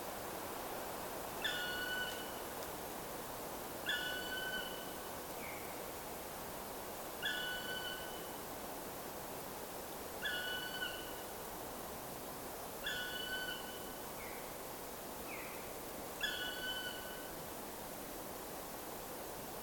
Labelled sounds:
Black Woodpecker (Dryocopus martius)